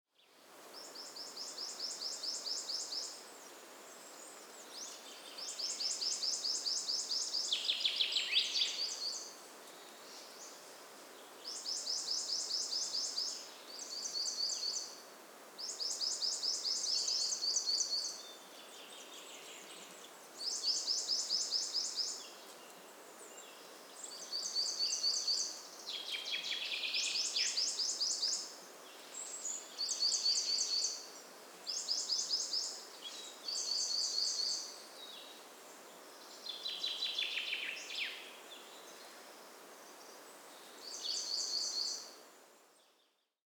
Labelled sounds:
Coal Tit (Periparus ater)
- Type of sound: song
- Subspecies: phaeonotus
- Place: Makarud, Mazandaran Province, Iran
- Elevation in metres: 1400
- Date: 2022-04-19 16:45